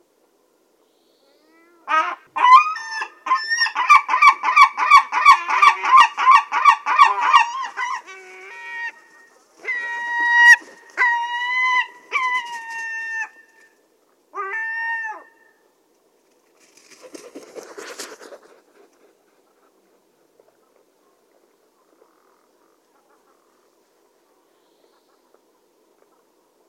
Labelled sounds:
European Herring Gull (Larus argentatus)
- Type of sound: call, flight call
- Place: Straumsbukta SNI, Norway
- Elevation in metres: 10
- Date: 2013-04-14 04:30